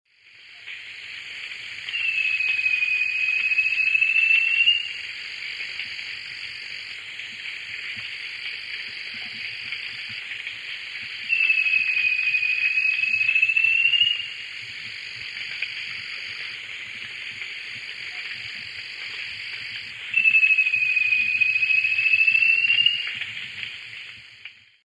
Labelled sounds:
Rufous-capped Antthrush (Formicarius colma)
- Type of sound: song
- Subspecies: nigrifrons
- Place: Orellana: Añangu, s-bank Río Napo, Ecuador
- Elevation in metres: 245
- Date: 1995-01-10 09:45